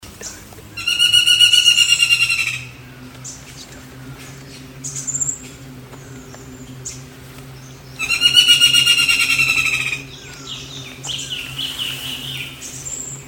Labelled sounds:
Rufous Woodpecker (Micropternus brachyurus)
- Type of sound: call
- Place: Samdrup Jongkhar, Samdrup Jongkhar, Bhutan
- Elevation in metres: 220
- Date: 2020-04-27 07:00